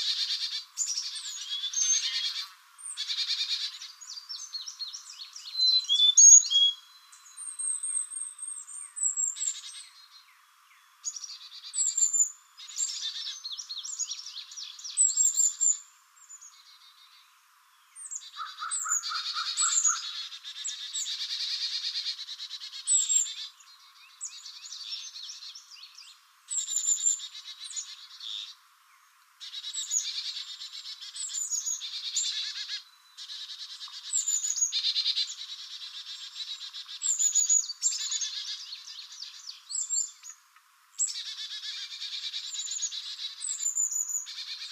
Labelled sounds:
Carolina Chickadee (Poecile carolinensis)